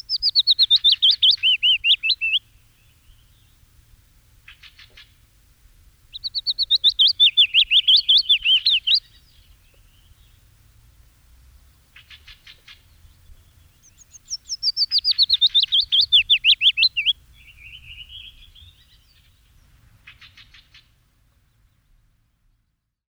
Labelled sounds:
Willow Warbler (Phylloscopus trochilus)
- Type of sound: song